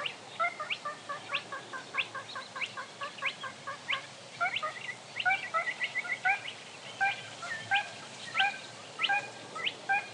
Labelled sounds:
Little Crake (Zapornia parva)
- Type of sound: song